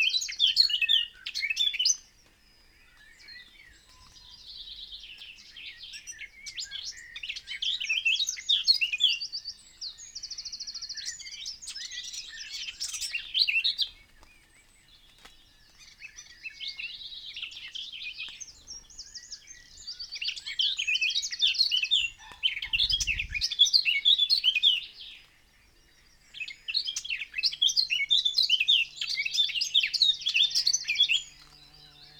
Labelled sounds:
Eurasian Blackcap (Sylvia atricapilla)
- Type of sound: song